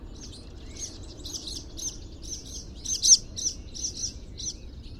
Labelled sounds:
Barn Swallow (Hirundo rustica)
- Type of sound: alarm call
- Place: Ciénegas del Lerma, México, Mexico
- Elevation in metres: 2600
- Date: 2015-06-21 08:30
- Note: an young bird